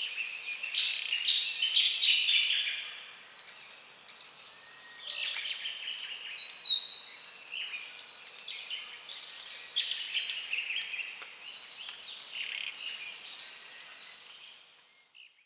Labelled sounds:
Scarlet Myzomela (Myzomela sanguinolenta)
- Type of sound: song